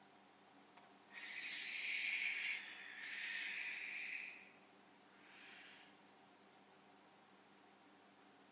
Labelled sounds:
Western Barn Owl (Tyto alba)
- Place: Arrondissement de Saint-Jean-d'Angély (near Saint-Savinien), Charente-Maritime, Nouvelle-Aquitaine, France
- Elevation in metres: 20
- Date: 2020-11-01